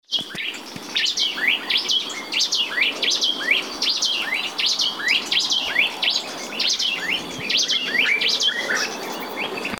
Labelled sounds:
Chubb's Cisticola (Cisticola chubbi)
- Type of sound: song
- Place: Kihingami Wetland Sanctuary, Kibale Forest, Uganda
- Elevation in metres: 1500
- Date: 2010-08-07 08:00